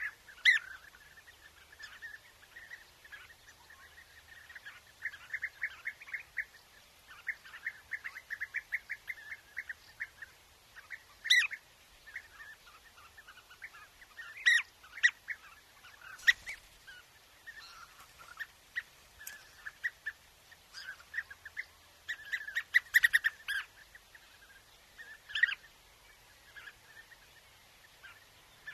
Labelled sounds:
European Bee-eater (Merops apiaster)